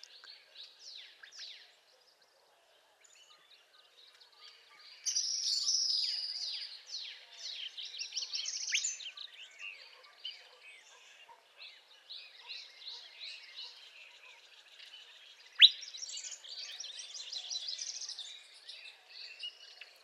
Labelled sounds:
Tropical Kingbird (Tyrannus melancholicus)
- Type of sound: call